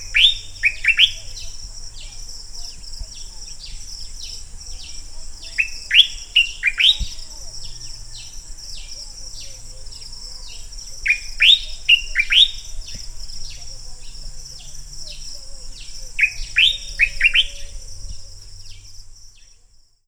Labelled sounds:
Common Bulbul (Pycnonotus barbatus)
- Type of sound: song